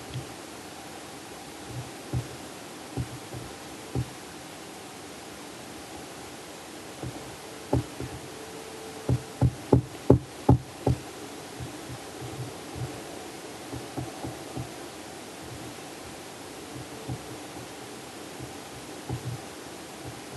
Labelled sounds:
Black Woodpecker (Dryocopus martius)
- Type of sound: drumming